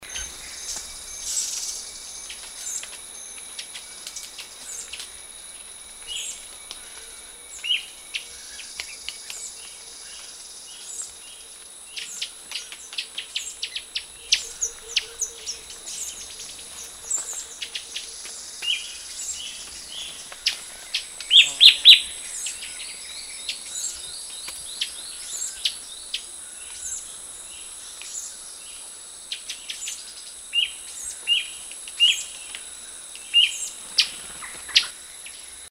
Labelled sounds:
Red-tailed Greenbul (Criniger calurus)
- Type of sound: call
- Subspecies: calurus
- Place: N16 between Ekondo Titi and Mundemba, Cameroon
- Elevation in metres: 100
- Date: 2012-03-28
- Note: A small group calling from a vine tangle moving with a pair of Elliot's Woodpeckers